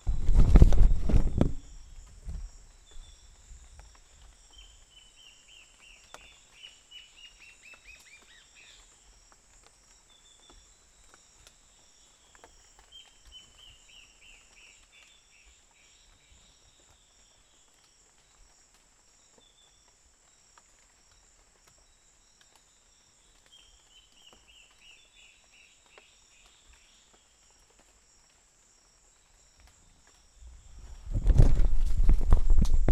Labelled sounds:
Peruvian Warbling Antbird (Hypocnemis peruviana)
- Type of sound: song